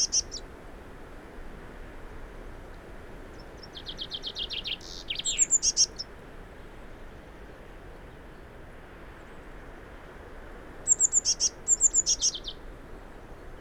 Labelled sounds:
Eurasian Blue Tit (Cyanistes caeruleus)
- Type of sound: call